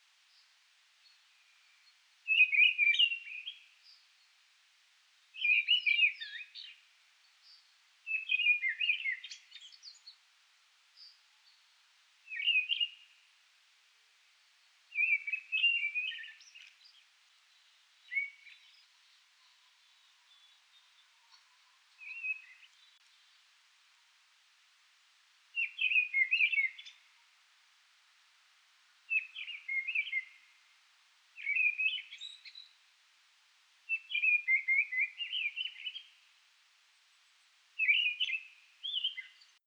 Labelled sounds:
Mistle Thrush (Turdus viscivorus)
- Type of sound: song